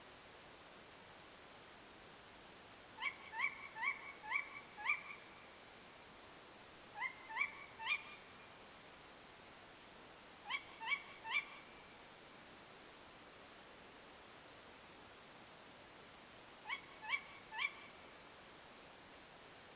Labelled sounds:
Tawny Owl (Strix aluco)